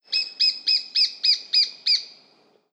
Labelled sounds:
Lesser Spotted Woodpecker (Dryobates minor)
- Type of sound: call
- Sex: male
- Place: Baggböle, Umeå, Västerbottens län, Sweden
- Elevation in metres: 10
- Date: 2022-03-07 09:00